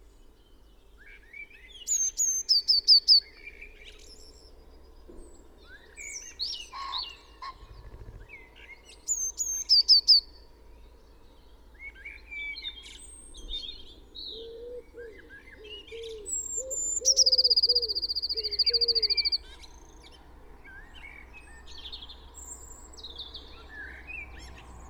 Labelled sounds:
Eurasian Blue Tit (Cyanistes caeruleus)
- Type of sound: call